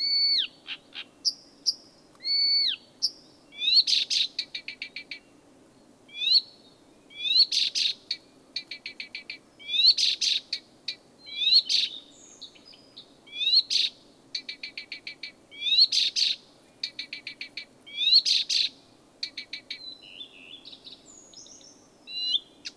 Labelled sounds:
Blyth's Reed Warbler (Acrocephalus dumetorum)